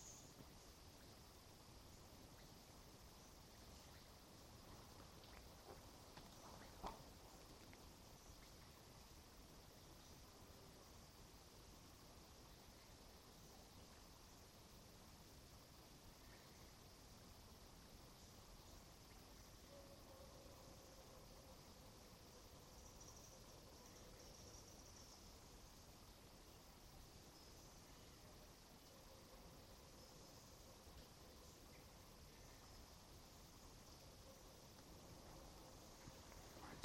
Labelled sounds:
Black-tailed Crake (Zapornia bicolor)